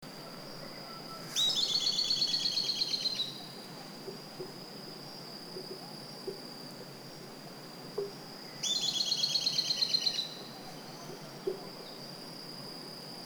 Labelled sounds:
Southern Beardless Tyrannulet (Camptostoma obsoletum)
- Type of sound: song
- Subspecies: cinerascens
- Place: Porto Seguro, Bahia, Brazil
- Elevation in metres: 80
- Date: 2014-09-19 07:00